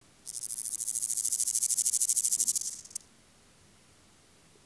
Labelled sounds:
Lesser Mottled Grasshopper (Stenobothrus stigmaticus)
- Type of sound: calling song
- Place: N.P.Veluwezoom, Beekhuizerhei, Netherlands
- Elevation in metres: 85
- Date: 1992-09-09